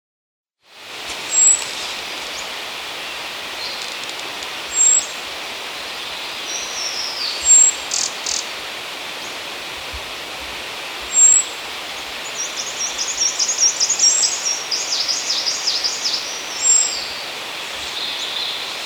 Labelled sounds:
Rufous-bellied Niltava (Niltava sundara)
- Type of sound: call, song
- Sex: male
- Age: adult
- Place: Khebethang Nature Center, Wangdue Phodrang, Bhutan
- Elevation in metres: 2700
- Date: 1994-05-18 15:30